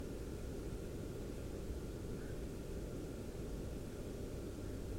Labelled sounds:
Black-crowned Night Heron (Nycticorax nycticorax)
- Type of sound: nocturnal flight call
- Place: Avignon, Vaucluse, Provence-Alpes-Côte d'Azur, France
- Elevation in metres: 20
- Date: 2020-04-11 02:02